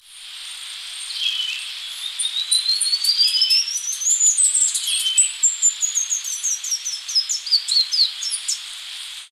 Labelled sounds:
Yungas Warbler (Basileuterus punctipectus)
- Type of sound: duet, song
- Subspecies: punctipectus
- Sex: female, male
- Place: Chapare road, Cochabamba, Bolivia
- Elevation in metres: 1000
- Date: 1994-12-28 06:30
- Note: Duet. ID certainty 100%. (Archiv. tape 26 side B track 42 seq. A)